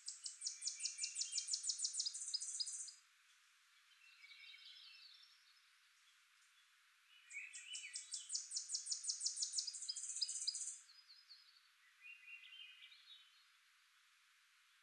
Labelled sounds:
Tennessee Warbler (Leiothlypis peregrina)
- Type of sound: song